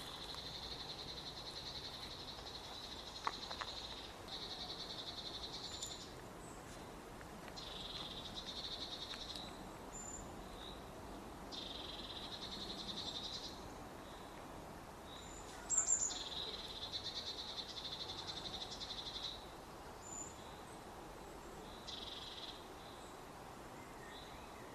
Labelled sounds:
Eurasian Blue Tit (Cyanistes caeruleus)
- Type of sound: alarm call